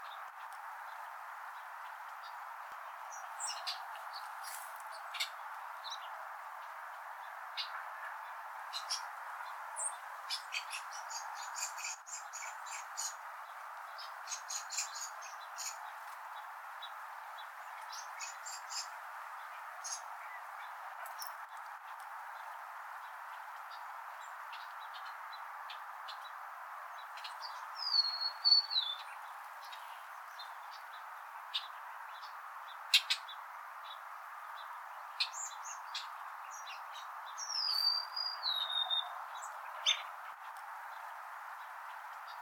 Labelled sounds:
Golden-crowned Sparrow (Zonotrichia atricapilla)
- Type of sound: call, song
- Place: Swan Lake, Victoria, Vancouver Island, BC, Canada
- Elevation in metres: 10
- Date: 2021-11-17 16:20